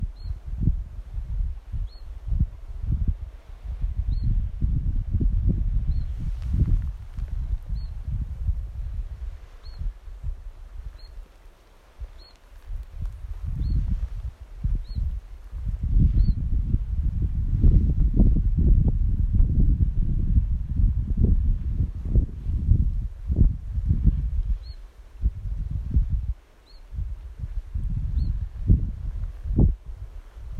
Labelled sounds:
Common Chiffchaff (Phylloscopus collybita)
- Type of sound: call
- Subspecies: tristis
- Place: Christiansø, Ertholmene, Capital Region of Denmark, Denmark
- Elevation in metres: 10
- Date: 2021-10-09 15:30
- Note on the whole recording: The bird was foraging in a small salix bush. The recording has not been modified